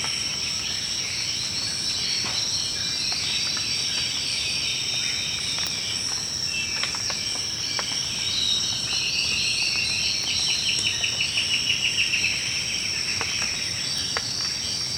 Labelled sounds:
Moustached Antwren (Myrmotherula ignota)
- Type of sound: song